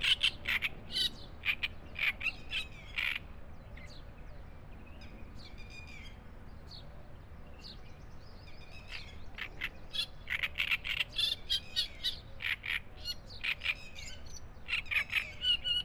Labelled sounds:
Great Reed Warbler (Acrocephalus arundinaceus)
- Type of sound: song